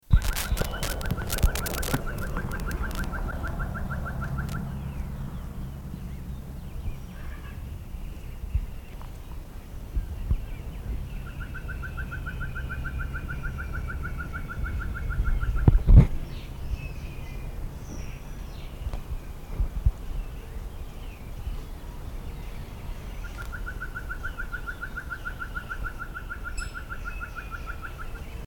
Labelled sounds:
Pacific Pygmy Owl (Glaucidium peruanum)
- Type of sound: song
- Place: Bombuscaro, Podocarpus, Ecuador
- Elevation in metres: 1000
- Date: 2005-04-25 18:00